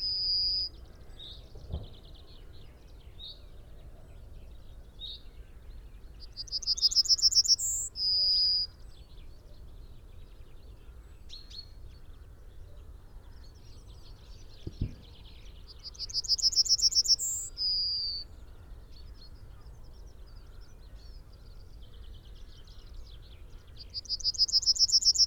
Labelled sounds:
Yellowhammer (Emberiza citrinella)
- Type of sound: song